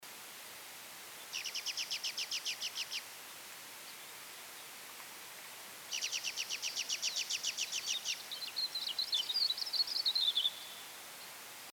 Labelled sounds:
Cape Rockjumper (Chaetops frenatus)
- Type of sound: call, song
- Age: adult
- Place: Theewaterskloof Local Municipality, Overberg District Municipality, Western Cape, South Africa
- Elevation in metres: 550
- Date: 2019-10-19 07:54